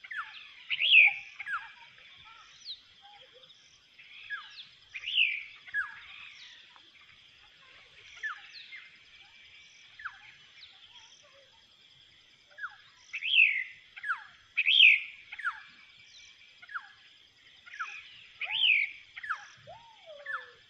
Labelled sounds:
Rüppell's Robin-Chat (Cossypha semirufa)
- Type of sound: imitation